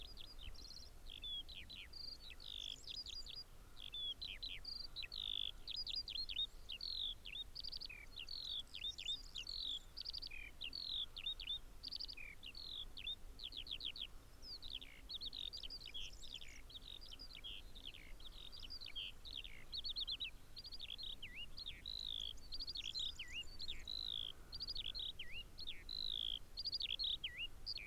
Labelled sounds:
Eurasian Skylark (Alauda arvensis)
- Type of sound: song
- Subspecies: arvensis
- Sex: male
- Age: adult
- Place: Ryedale District (near West Lutton), North Yorkshire, England, United Kingdom
- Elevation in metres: 110
- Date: 2021-06-19 06:53